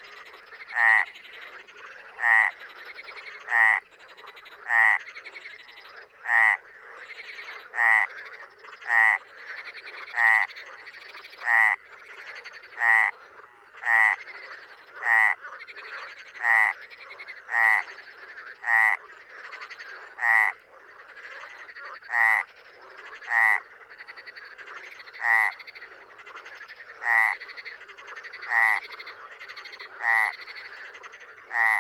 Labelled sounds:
Mediterranean Tree Frog (Hyla meridionalis)
- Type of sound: advertisement call